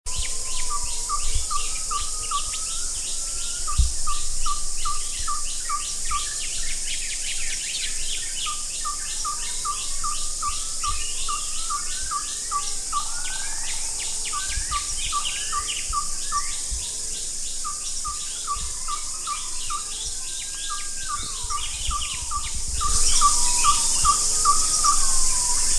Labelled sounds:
Grey-faced Tit-Babbler (Mixornis kelleyi)
- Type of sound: song
- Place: Seima Biodiversity Conservation Area - ONP Trail, Cambodia
- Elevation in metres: 130
- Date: 2012-03-19 10:00
- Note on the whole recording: Same bird as XC100453. Singing in subcanopy of a tree in mostly bamboo-dominated area. Quite a variable number of notes in each call series. Macronus gularis is sympatric at this site